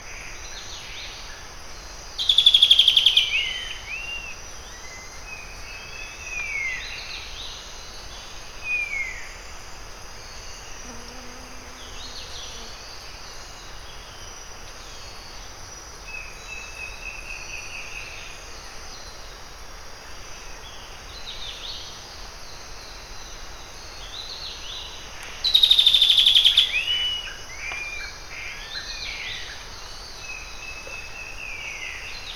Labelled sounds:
Spix's Woodcreeper (Xiphorhynchus spixii)
- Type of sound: song
- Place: Carajás, Aguas Claras area, Pará, Brazil
- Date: 2005-01-13 07:45
- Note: ID certainty 100%. (Archiv. tape 353 side A track 25 seq. A)